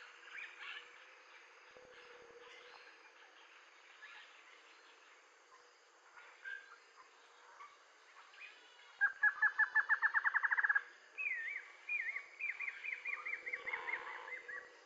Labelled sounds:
Bolivian Slaty Antshrike (Thamnophilus sticturus)
- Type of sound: song